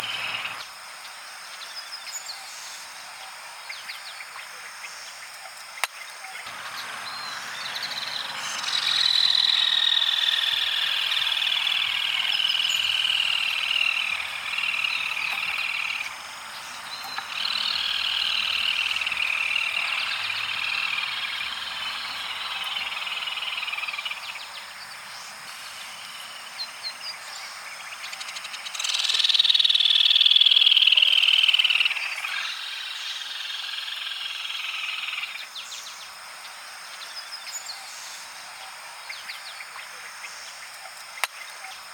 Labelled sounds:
Rufous-sided Crake (Laterallus melanophaius)
- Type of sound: call
- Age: adult
- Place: Petrolina, Pernambuco, Brazil
- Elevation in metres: 400
- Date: 2022-03-22 06:30
- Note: Two or more individuals calling from reedbeds